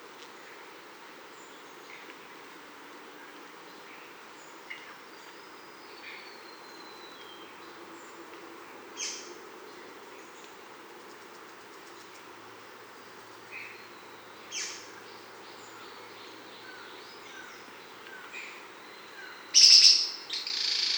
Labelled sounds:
Rufous-breasted Leaftosser (Sclerurus scansor)